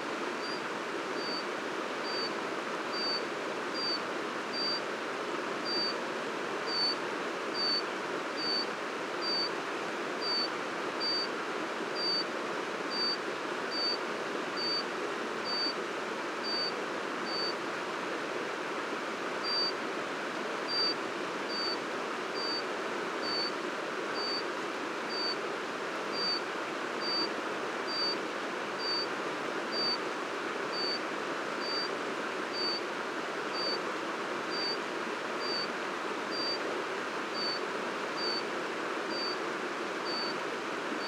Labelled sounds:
Plumbeous Water Redstart (Phoenicurus fuliginosus)
- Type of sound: call